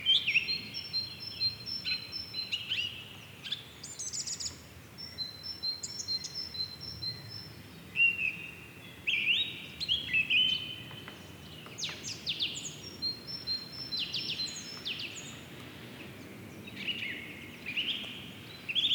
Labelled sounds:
Song Thrush (Turdus philomelos)
- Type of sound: song